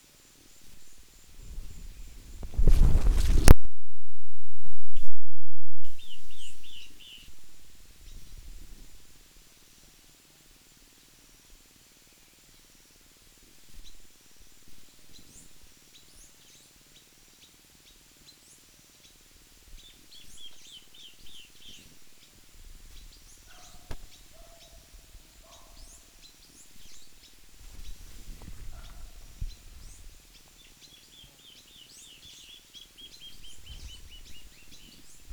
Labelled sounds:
Peruvian Warbling Antbird (Hypocnemis peruviana)
- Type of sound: song